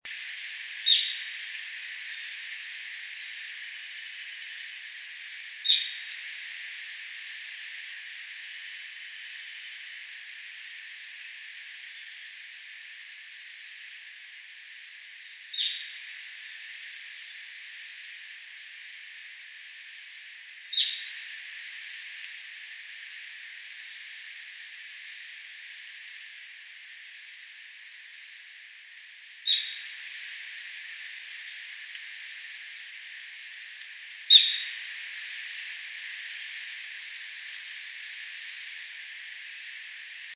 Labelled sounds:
Rufous-capped Antthrush (Formicarius colma)
- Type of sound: call
- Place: Fazenda Angelim, Ubatuba SP, Brazil
- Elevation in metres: 60
- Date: 1999-10-10 00:00